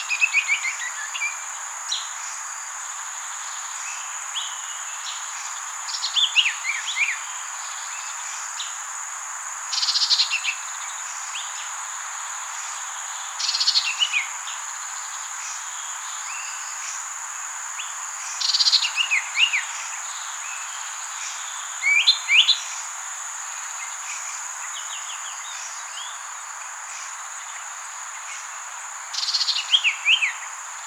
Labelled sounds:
Common Iora (Aegithina tiphia)
- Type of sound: song
- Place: Bukit Brown Cemetery, Singapore
- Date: 2020-07-31 18:17